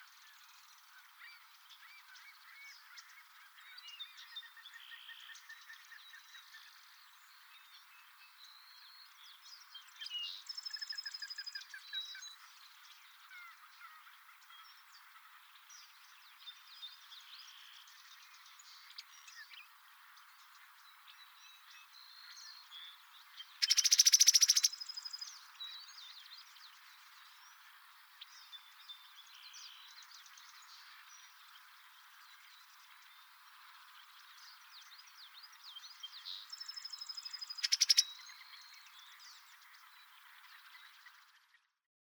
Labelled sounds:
Brown-headed Cowbird (Molothrus ater)
- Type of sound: call